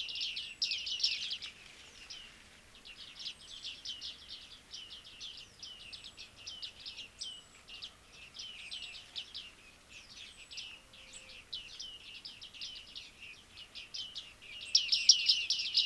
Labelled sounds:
Bearded Reedling (Panurus biarmicus)
- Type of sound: call